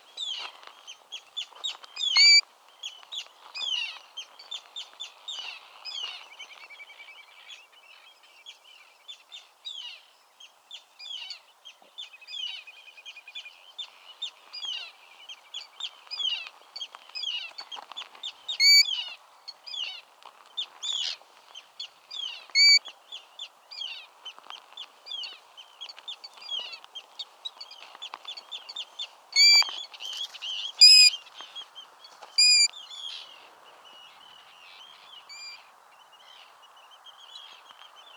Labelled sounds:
European Golden Plover (Pluvialis apricaria)